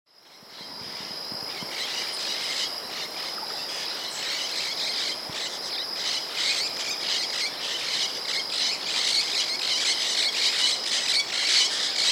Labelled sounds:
Red-billed Parrot (Pionus sordidus)
- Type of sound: flight call
- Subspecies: corallinus
- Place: Gualaquiza, Morona Santiago, Ecuador
- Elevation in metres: 1600
- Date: 2014-04-17 09:00